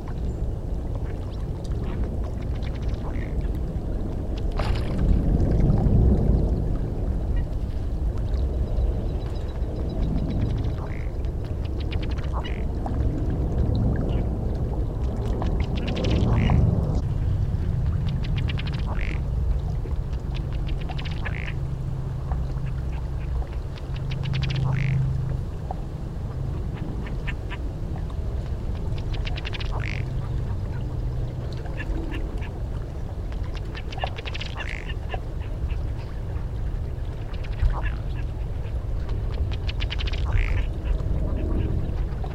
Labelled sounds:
Ruddy Duck (Oxyura jamaicensis)